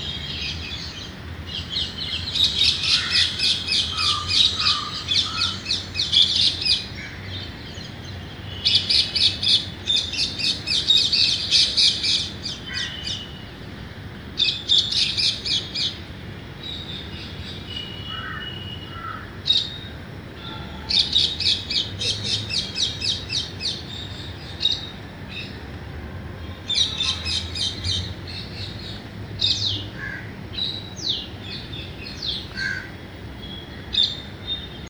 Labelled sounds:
Rose-ringed Parakeet (Psittacula krameri)
- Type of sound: call